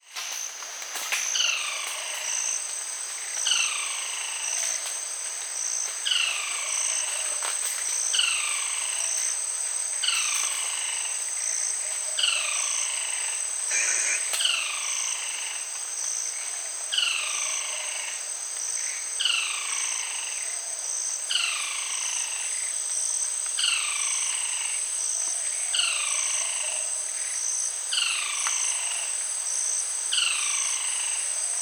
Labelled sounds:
Olive-backed Foliage-gleaner (Automolus infuscatus)
- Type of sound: call
- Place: Cirandeira Bela, Manacapuru, Amazonas, Brazil
- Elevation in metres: 20
- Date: 2019-04-01 08:40
- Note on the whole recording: Terra firme. Light rain on background. This vocalization sounds like an alarm call